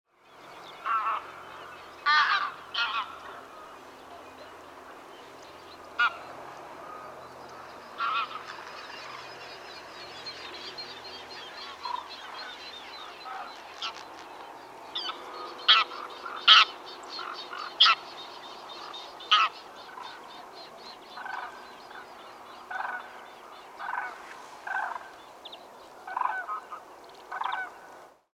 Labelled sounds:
Greylag Goose (Anser anser)
- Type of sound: call, flight call
- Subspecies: anser
- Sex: female, male
- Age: adult
- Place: Gmina Somianka (near Somianka-Parcele), Powiat wyszkowski, Mazowieckie, Poland
- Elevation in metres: 100
- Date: 2021-01-22 15:40